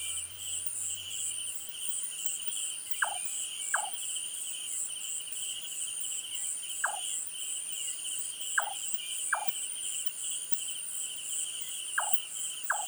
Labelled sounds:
Large-tailed Nightjar (Caprimulgus macrurus)
- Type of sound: song